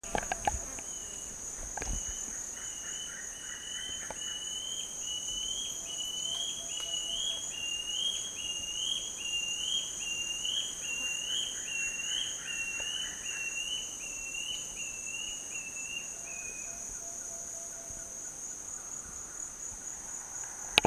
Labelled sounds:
Yellow-footed Honeyguide (Melignomon eisentrauti)
- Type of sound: Song
- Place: Gola North, Sierra Leone
- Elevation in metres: 200
- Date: 2012-02-01 15:15
- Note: Data deficient species and voice poorly known. Tends to sing mid afternoon when other birds not singing. Sings from high in canopy. Responds to playback